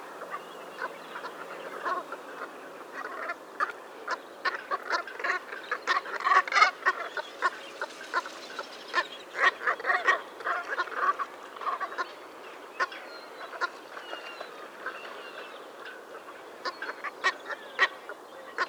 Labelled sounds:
Brant Goose (Branta bernicla)
- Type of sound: call